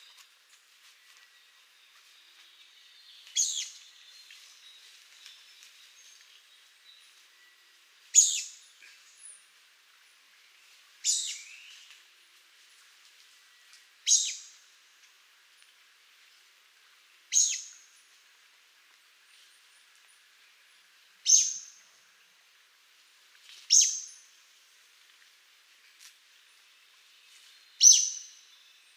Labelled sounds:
Scaly-throated Foliage-gleaner (Anabacerthia variegaticeps)
- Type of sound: call